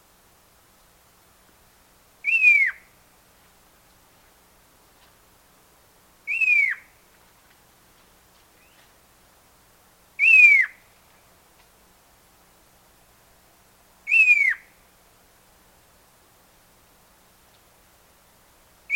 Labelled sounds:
Ocellated Tapaculo (Acropternis orthonyx)